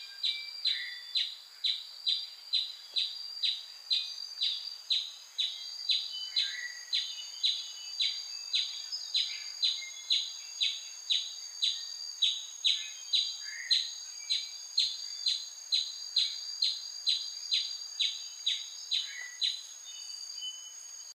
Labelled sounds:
Long-tailed Sabrewing (Pampa excellens)
- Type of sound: call